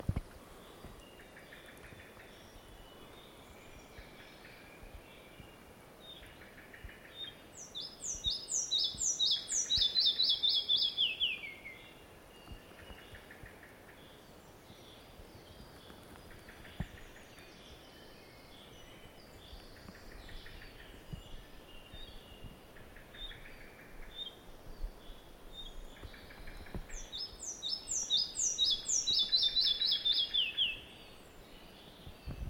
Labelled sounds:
Red-breasted Flycatcher (Ficedula parva)
- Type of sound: song
- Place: Gmina Białowieża, hajnowski, podlaskie, Poland
- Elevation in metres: 170
- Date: 2019-05-06 06:30